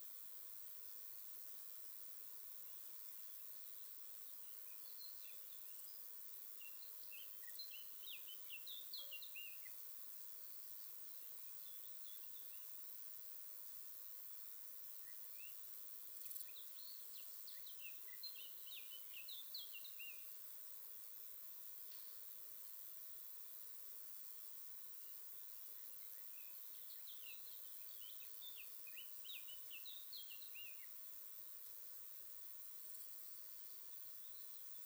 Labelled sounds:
Eurasian Blackcap (Sylvia atricapilla)
- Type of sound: song